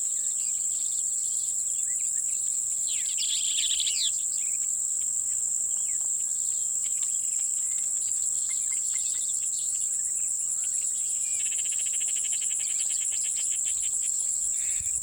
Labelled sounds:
Bell's Vireo (Vireo bellii)
- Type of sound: song